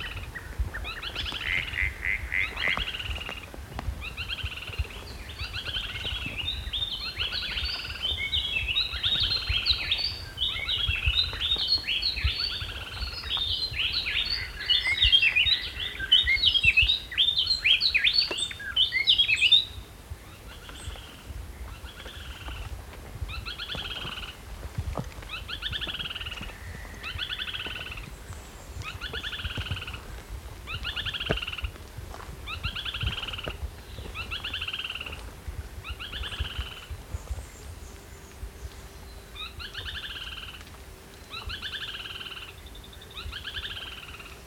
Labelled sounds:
Brown-rumped Tapaculo (Scytalopus latebricola)